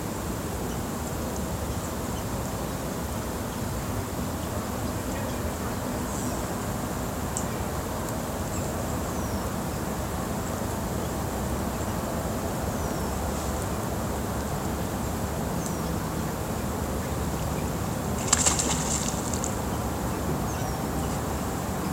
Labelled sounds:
Eurasian Penduline Tit (Remiz pendulinus)
- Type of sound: call
- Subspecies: pendulinus
- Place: Gmina Przeciszów (near Przeciszów), Oświęcim County, Lesser Poland Voivodeship, Poland
- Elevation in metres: 220
- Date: 2022-10-31 10:10
- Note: Habitat: fishponds